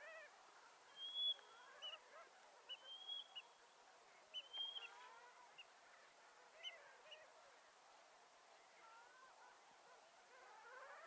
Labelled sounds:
Black-bellied Storm Petrel (Fregetta tropica)
- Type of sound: song